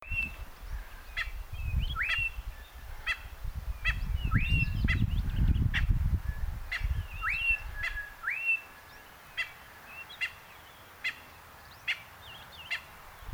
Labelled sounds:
Southern Boubou (Laniarius ferrugineus)
- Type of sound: call
- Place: Hwiti Mountain, Haernertsburg, Limpopo, South Africa
- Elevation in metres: 1800
- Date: 2018-11-19 10:00